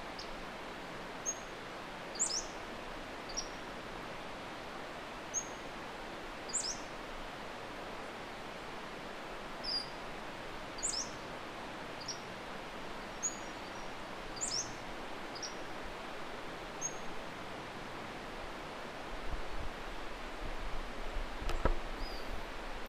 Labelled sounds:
Pacific-slope Flycatcher (Empidonax difficilis)
- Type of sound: song